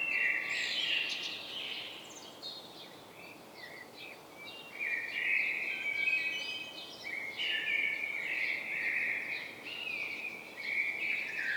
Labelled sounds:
Common Blackbird (Turdus merula)
- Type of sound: song